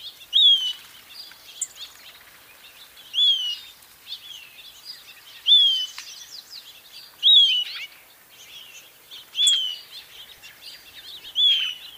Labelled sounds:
Say's Phoebe (Sayornis saya)